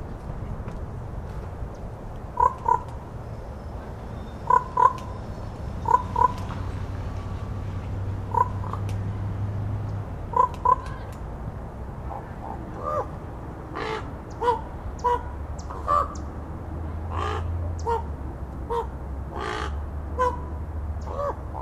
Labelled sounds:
Northern Raven (Corvus corax)
- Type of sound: call